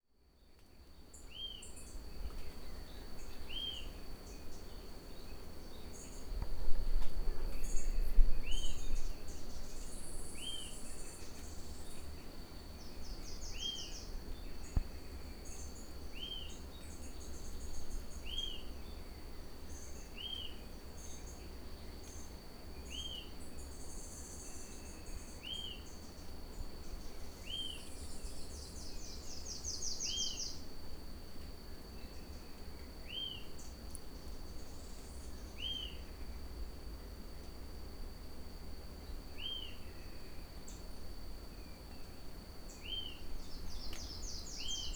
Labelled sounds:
Smoke-colored Pewee (Contopus fumigatus)
- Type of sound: song
- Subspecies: ardosiacus
- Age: adult
- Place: Cóndor Mirador road, El Pangui, Zamora Chinchipe, Ecuador
- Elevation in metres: 1500
- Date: 2019-09-05 08:30